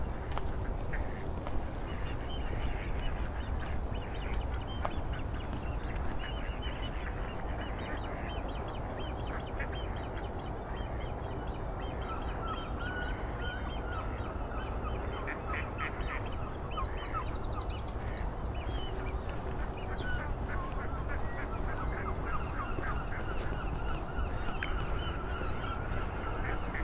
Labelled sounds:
Great Crested Grebe (Podiceps cristatus)
- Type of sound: begging call
- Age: juvenile
- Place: Great Britain, Somerset, England, United Kingdom
- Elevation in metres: 10
- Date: 2021-09-08 06:30